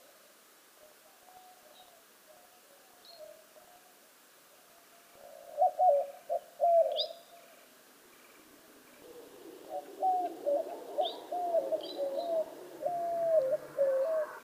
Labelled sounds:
White-winged Dove (Zenaida asiatica)
- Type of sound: song